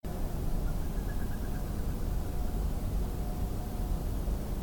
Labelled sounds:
Common Cuckoo (Cuculus canorus)
- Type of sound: flight call, nocturnal flight call
- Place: Kortrijk, West-Vlaanderen, Vlaanderen, Belgium
- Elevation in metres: 20
- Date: 2020-04-27 02:00